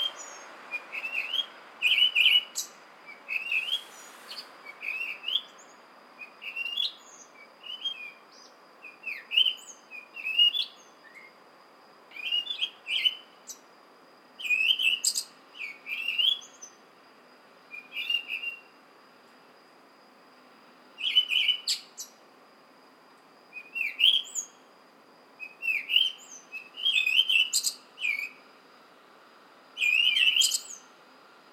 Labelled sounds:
Olive Thrush (Turdus olivaceus)
- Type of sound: dawn song